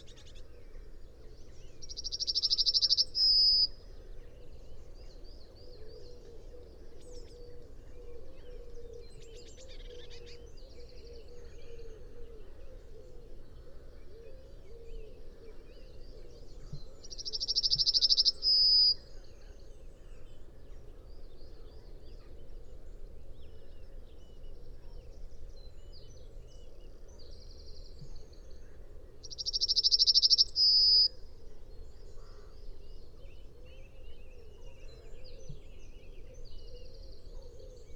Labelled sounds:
Yellowhammer (Emberiza citrinella)
- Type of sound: song